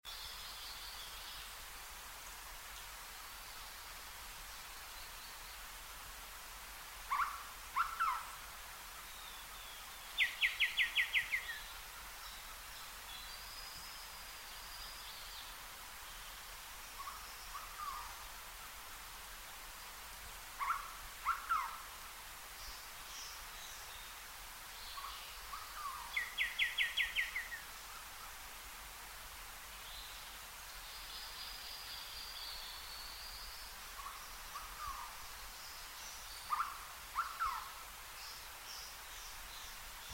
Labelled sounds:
White-winged Becard (Pachyramphus polychopterus)
- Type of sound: song
- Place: Fazenda Santa Rita, Parque Nacional da Serra do Itajaí, Indaial, Santa Catarina, Brazil
- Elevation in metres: 740
- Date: 2009-10-23